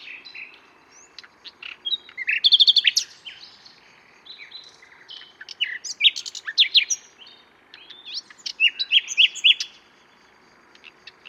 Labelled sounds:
Common Nightingale (Luscinia megarhynchos)
- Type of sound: song